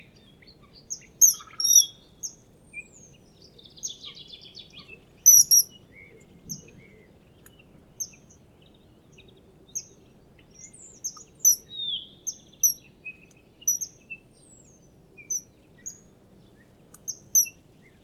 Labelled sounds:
Common Kingfisher (Alcedo atthis)
- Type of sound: call, duet, song
- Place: Berlin, Berlin, Germany
- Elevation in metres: 30
- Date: 2020-03-27 08:20
- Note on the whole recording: half sequence (louder and faster part) of XC538941